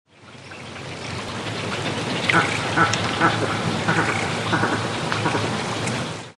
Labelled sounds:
Agami Heron (Agamia agami)
- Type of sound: call
- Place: Cocococha, Explorer's Inn, Madre de Dios, Peru
- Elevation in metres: 100
- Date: 2007-02-23 15:00
- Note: Recorded at a breeding colony on Lago Cocococha 5km from Explorer's Inn